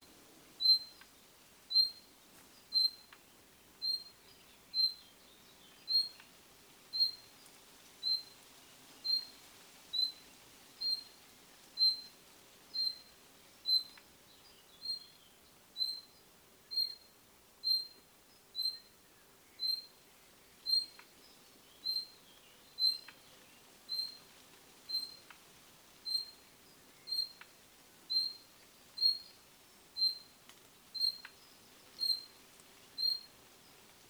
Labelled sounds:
Thrush Nightingale (Luscinia luscinia)
- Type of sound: alarm call
- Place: Neretas pagasts, Nereta Municipality, Latvia
- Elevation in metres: 100
- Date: 2018-07-09 08:24